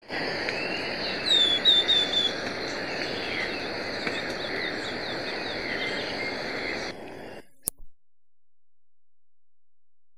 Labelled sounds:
Cinnamon Becard (Pachyramphus cinnamomeus)
- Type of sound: song
- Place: Distrito Metropolitano de Quito, Pichincha, Ecuador
- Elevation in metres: 1300
- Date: 2013-01-25 13:30